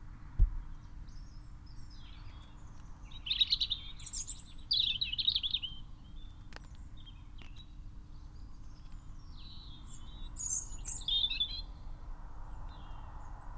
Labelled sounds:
European Robin (Erithacus rubecula)
- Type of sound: song